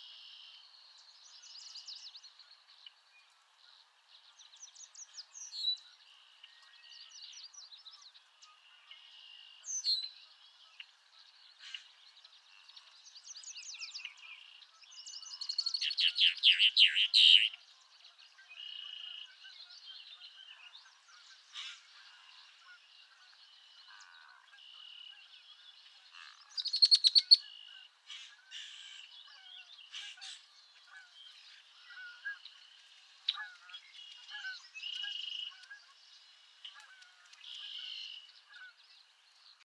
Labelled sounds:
Red-winged Blackbird (Agelaius phoeniceus)